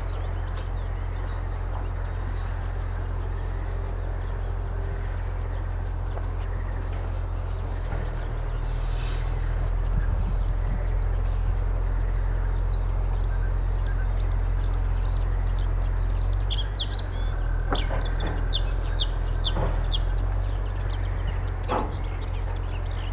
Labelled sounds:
Bluethroat (Luscinia svecica)
- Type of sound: song